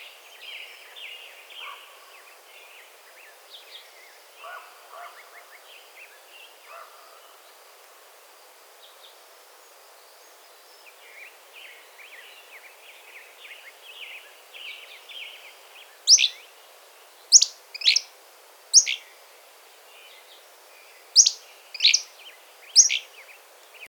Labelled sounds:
Hammond's Flycatcher (Empidonax hammondii)
- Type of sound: song